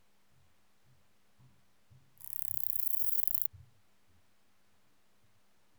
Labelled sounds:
Prenj Meadow Bush-cricket (Metrioptera prenjica)
- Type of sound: calling song
- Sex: male
- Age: adult
- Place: Andrijevica, Komovi, Kom Vasojevicki, Montenegro
- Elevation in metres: 2280
- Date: 2017-08-28 21:02
- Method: studio recording
- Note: Male B, Leg. R.P.W.H. Felix